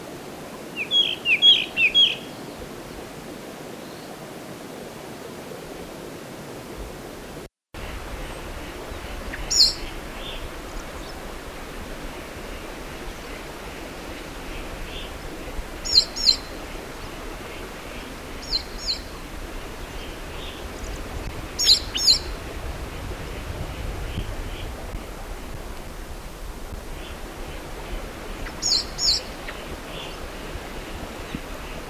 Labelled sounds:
Chiguanco Thrush (Turdus chiguanco)